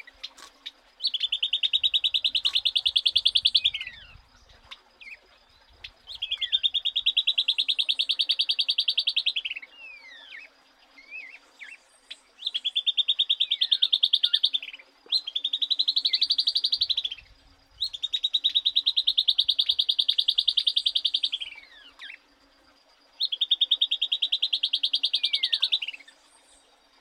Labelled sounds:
Silvered Antbird (Sclateria naevia)
- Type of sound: subsong